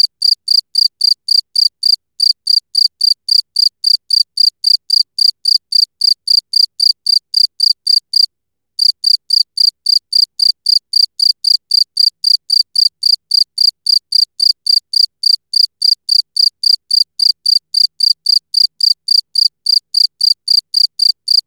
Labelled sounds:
Field Cricket (Gryllus campestris)
- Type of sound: calling song